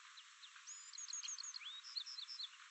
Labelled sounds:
Bewick's Wren (Thryomanes bewickii)
- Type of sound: song
- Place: Joshua Tree National Park, (Lost Palms Oasis Trail), California, United States
- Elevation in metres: 950
- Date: 2018-03-19 10:00